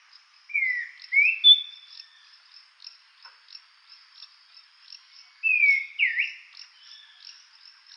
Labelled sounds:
Varzea Schiffornis (Schiffornis major)
- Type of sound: song
- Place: R’o Yanayacu area near Muyuna lodge, Loreto, Peru
- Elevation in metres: 90
- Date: 2015-05-26 10:00